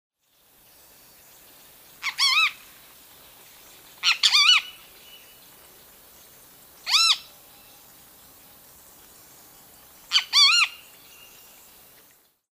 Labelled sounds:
Great Kiskadee (Pitangus sulphuratus)
- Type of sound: call
- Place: Salineno, Starr Co., TX, United States
- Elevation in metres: 60
- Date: 2016-12-22 07:16